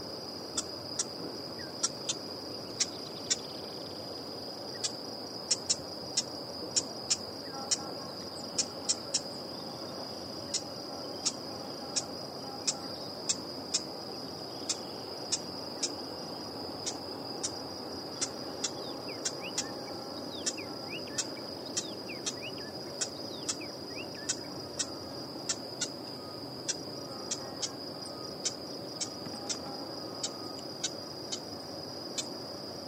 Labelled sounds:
Wren-like Rushbird (Phleocryptes melanops)
- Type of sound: call